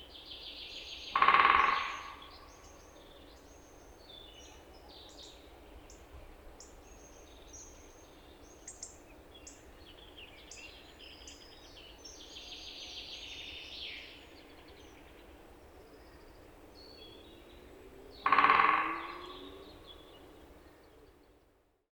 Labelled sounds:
Great Spotted Woodpecker (Dendrocopos major)
- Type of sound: drumming